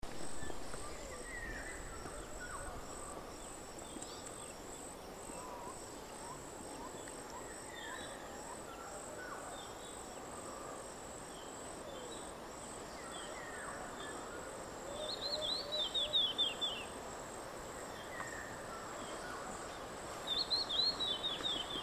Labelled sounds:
Black-fronted White-eye (Zosterops chrysolaemus)
- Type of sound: call
- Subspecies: delicatulus
- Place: Lookout Trail, Varirata NP, Kairuku-Hiri, Central Province, Papua New Guinea
- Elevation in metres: 750
- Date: 2013-07-31 08:30